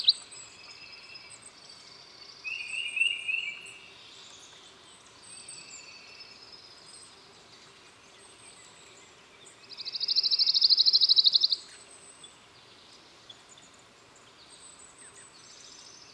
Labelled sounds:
Pine Warbler (Setophaga pinus)
- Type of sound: song